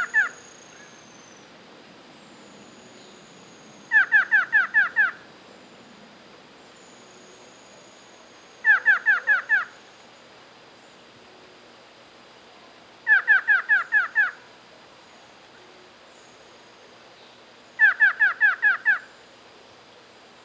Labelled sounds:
Variable Antshrike (Thamnophilus caerulescens)
- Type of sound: song